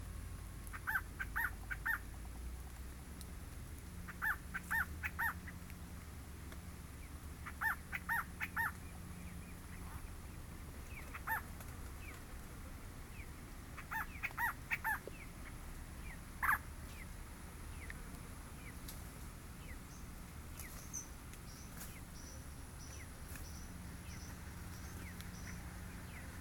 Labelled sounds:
Rio Branco Antbird (Cercomacra carbonaria)
- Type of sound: song
- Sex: male
- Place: right bank of Rio Uraricuera just south of RR-319 ferry crossing, Roraima, Brazil
- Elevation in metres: 70
- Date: 2013-02-03 07:34
- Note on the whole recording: Distance to mic. 4m initially, then approaches to just 1m at 0:38. After one minute there is rain noise, which later becomes heavy as the bird moves away. Previously recorded natural song of this bird is XC122870 (different individual to XC122868)